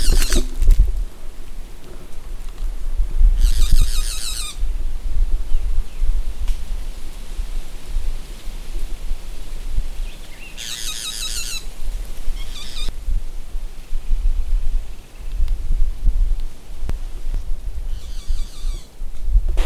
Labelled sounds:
Boat-billed Flycatcher (Megarynchus pitangua)
- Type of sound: song
- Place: Aparta Hotel el Oasis, Taganga, Santa Marta, Magdalena, Colombia
- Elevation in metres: 70
- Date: 2017-01-07 17:00
- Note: A single individual perched in a branch on arid scrub near a creek. Recording distance was 5 meters